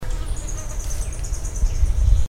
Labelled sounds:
Sapphire-throated Hummingbird (Chrysuronia coeruleogularis)
- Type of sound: song
- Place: Parque Nacional Natural Macuira, Colombia
- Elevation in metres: 500
- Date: 2005-07-05 08:00